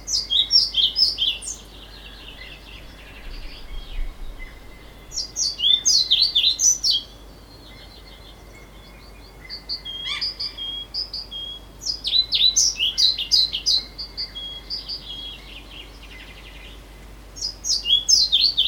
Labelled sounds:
European Pied Flycatcher (Ficedula hypoleuca)
- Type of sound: song